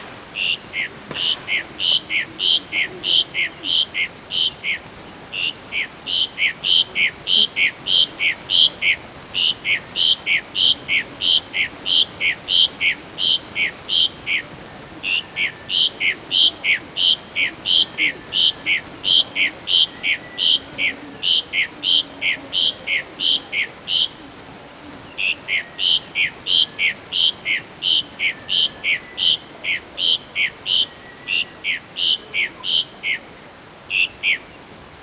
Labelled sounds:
Rüppell's Robin-Chat (Cossypha semirufa)
- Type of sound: call
- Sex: male
- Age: adult
- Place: ጉለሌ። (near Goro), North Shewa, Oromia, Ethiopia
- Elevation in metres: 2700
- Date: 2023-05-04 08:00